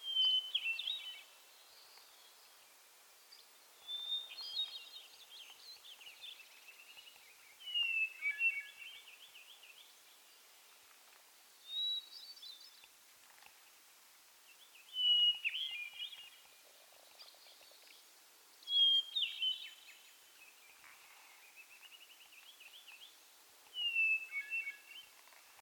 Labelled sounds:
Hermit Thrush (Catharus guttatus)